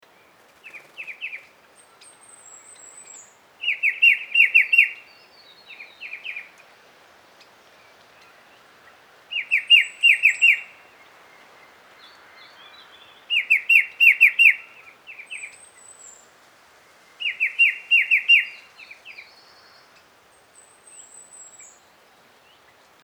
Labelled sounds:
Blyth's Shrike-babbler (Pteruthius aeralatus)
- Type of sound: song
- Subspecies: ricketti
- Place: Emei Feng summit, China
- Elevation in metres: 1500
- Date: 2019-05-19 08:20
- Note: Same as XC499496 & XC499497